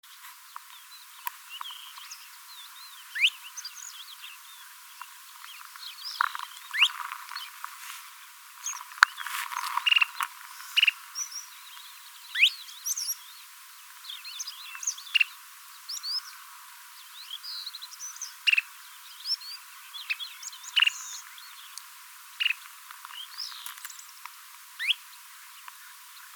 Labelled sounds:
Kentish Plover (Charadrius alexandrinus)
- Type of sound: call
- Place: Karaulbazar District, Bukhara Province, Uzbekistan
- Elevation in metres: 220
- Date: 2014-05-08 07:30